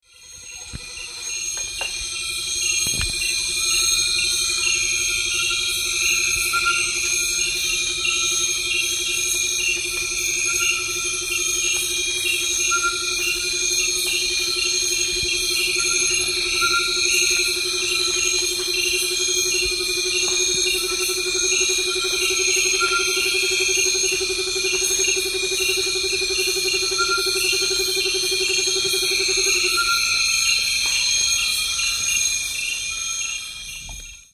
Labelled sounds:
White-fronted Scops Owl (Otus sagittatus)
- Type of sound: song
- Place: Johor (near Mersing), Johor, Malaysia
- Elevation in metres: 10
- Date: 2017-06-18 06:30